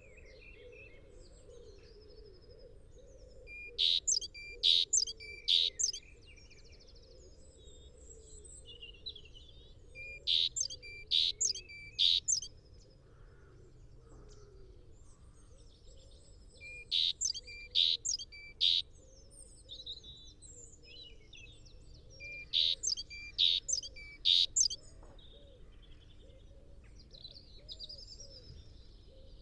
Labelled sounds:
Great Tit (Parus major)